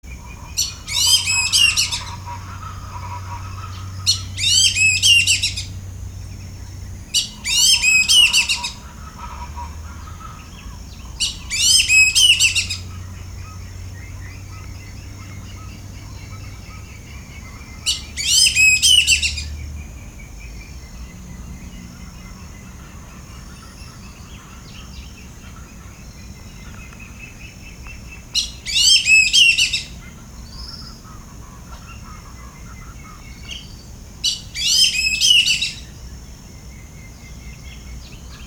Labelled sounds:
Black-bellied Whistling Duck (Dendrocygna autumnalis)
- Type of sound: call
- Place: Los Potrillos, vereda Iquía (Tauramena, Casanare), Colombia
- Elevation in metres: 208
- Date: 2015-06-23 06:16
- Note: Vocalizaciones de un individuo domesticado